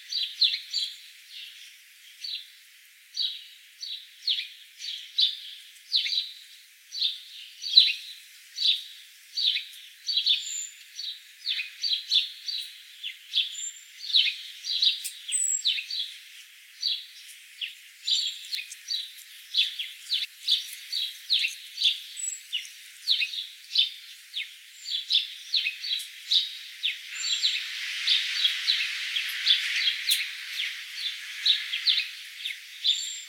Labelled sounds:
House Sparrow (Passer domesticus)
- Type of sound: call